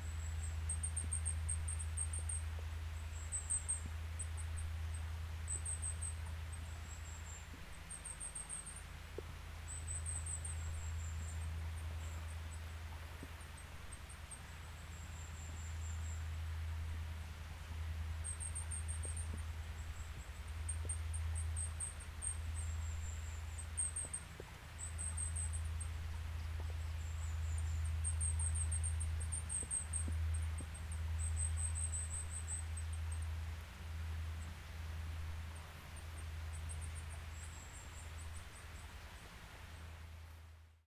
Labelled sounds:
Goldcrest (Regulus regulus)
- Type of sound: call